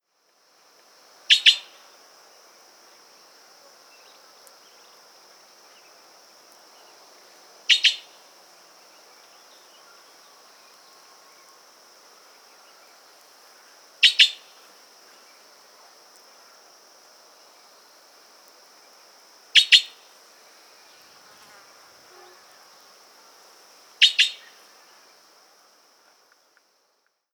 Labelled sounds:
Red-billed Blue Magpie (Urocissa erythroryncha)
- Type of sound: call
- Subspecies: occipitalis
- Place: Kaski (near Sarangkot), Gandaki, Western Region, Nepal
- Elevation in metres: 1600
- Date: 2023-10-31 09:01